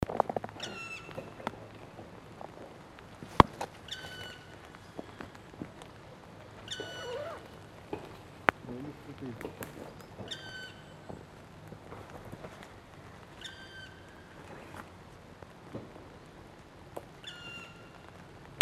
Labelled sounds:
Black Woodpecker (Dryocopus martius)
- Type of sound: call
- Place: Deliatyn, Nadvornyans'kyi district, Ivano-Frankivs'ka oblast, Ukraine
- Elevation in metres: 550
- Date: 2018-09-24 12:00
- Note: coniferous forest